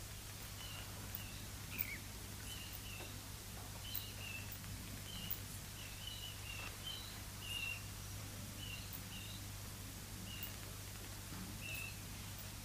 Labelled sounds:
Sandwich Tern (Thalasseus sandvicensis)
- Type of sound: nocturnal flight call
- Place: Pléhédel, Côtes-d'Armor, Bretagne, France
- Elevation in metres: 90
- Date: 2020-09-21 00:30
- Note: Continuous nocturnal recording